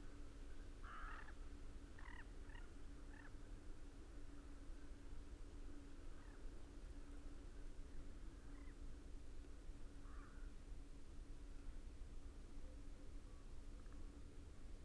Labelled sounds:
Rook (Corvus frugilegus)